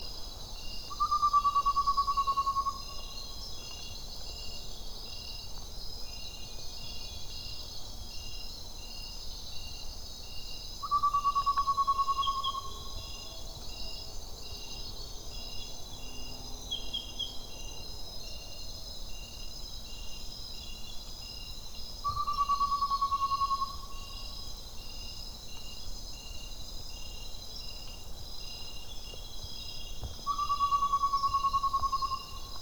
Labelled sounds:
Amazonian Pygmy Owl (Glaucidium hardyi)